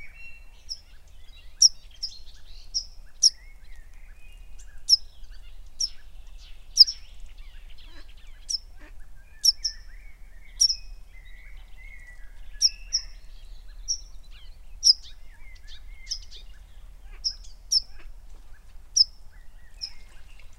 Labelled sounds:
Meadow Pipit (Anthus pratensis)
- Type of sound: alarm call